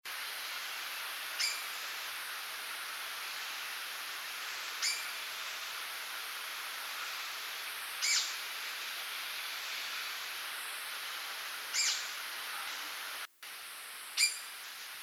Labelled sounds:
Black-throated Grosbeak (Saltator fuliginosus)
- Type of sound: call
- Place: Estação Ecológica de Bananal, Bananal, São Paulo, Brazil
- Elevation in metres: 1350
- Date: 1995-03-18 16:35
- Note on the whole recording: DCB 070-9, natural and after play-back